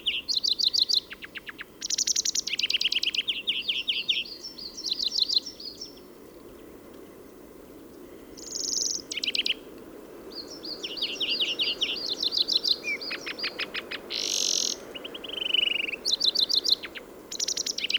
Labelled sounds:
European Greenfinch (Chloris chloris)
- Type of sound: song